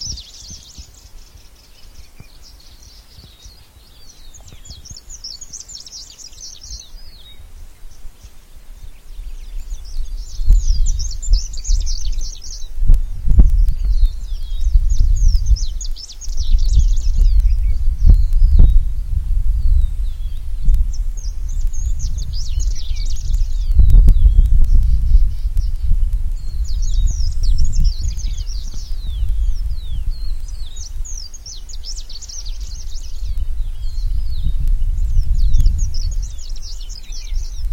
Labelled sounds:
Fawn-colored Lark (Calendulauda africanoides)